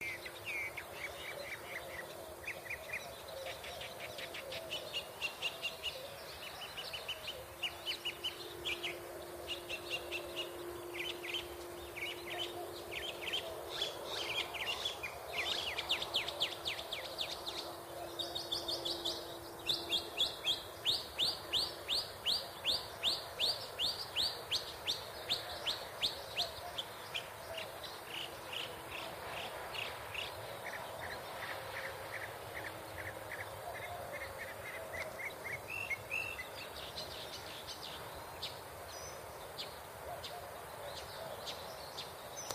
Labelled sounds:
Northern Mockingbird (Mimus polyglottos)
- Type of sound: song
- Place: Chihuahua, Chihuahua, Chihuahua, Mexico
- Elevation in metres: 1700
- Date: 2012-05-20 08:30